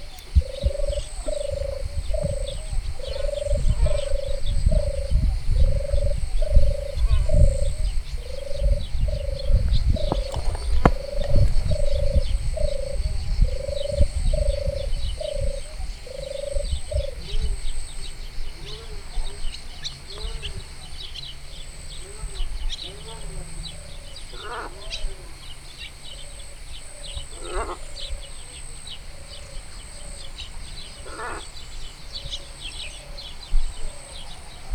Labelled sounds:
Glossy Ibis (Plegadis falcinellus)
- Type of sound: flight call